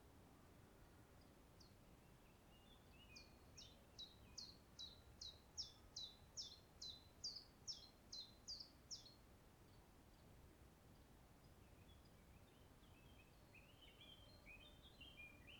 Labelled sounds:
Common Chiffchaff (Phylloscopus collybita)